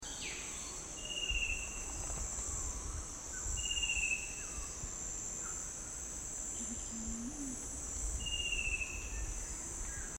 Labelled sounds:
Chestnut-breasted Cuckoo (Cacomantis castaneiventris)
- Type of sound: song
- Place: km 17 Kiunga-Tabubil road, Western Province, Papua New Guinea
- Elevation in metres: 70
- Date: 1996-08-06
- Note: Reference: NG2: 37:00-37:48